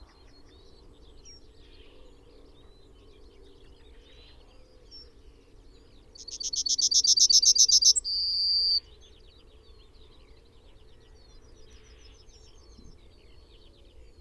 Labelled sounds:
Yellowhammer (Emberiza citrinella)
- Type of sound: song